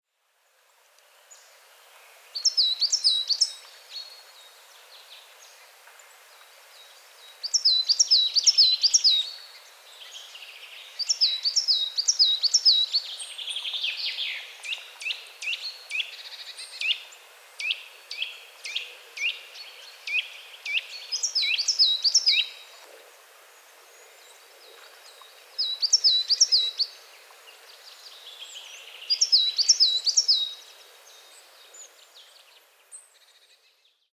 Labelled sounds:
Coal Tit (Periparus ater)
- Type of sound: song
- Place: Naturpark Stromberg-Heuchelberg, Baden-Württemberg, Germany
- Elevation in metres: 340
- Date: 2015-03-16
- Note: High up in large Fir tree. Morning in mixed forest